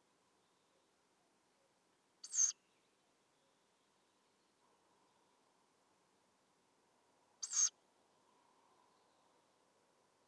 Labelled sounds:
Tawny Owl (Strix aluco)
- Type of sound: begging call